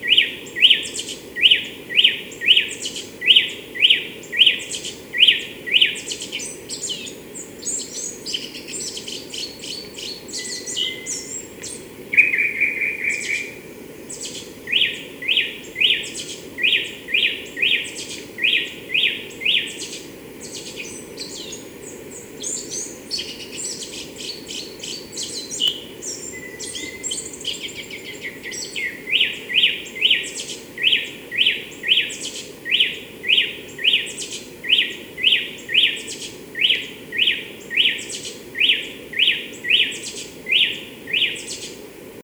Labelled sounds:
Ochre-breasted Tanager (Chlorothraupis stolzmanni)
- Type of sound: song